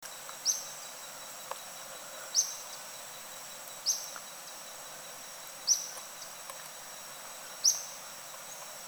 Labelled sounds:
Olive-faced Flatbill (Tolmomyias viridiceps)
- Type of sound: song
- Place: Purus River, Boca do Acre, State of Amazonas, Brazil
- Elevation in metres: 150
- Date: 2016-05-21 06:30